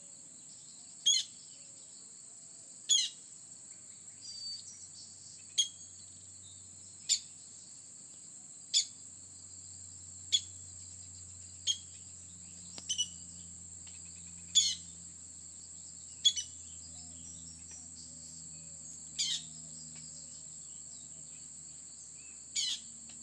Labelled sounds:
Virginia Rail (Rallus limicola)